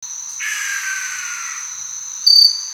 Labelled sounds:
Golden-green Woodpecker (Piculus chrysochloros)
- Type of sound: call
- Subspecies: polyzonus
- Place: RPPN Estação Veracel, Porto Seguro-BA, Bahia, Brazil
- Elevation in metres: 80
- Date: 2019-07-14 05:30
- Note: FCF 2718